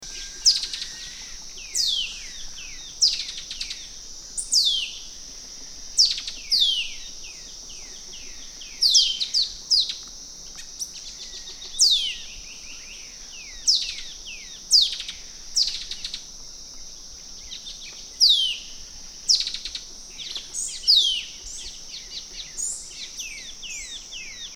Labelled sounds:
Fulvous Shrike-Tanager (Lanio fulvus)
- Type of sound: call, song
- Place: Saracá Taquera National Forest, State of Pará, Brazil
- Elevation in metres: 170
- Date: 2020-10-22 10:00